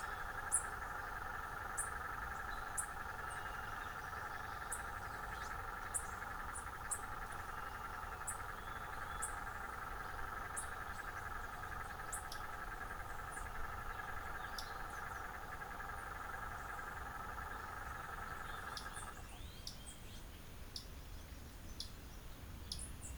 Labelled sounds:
Greater Ani (Crotophaga major)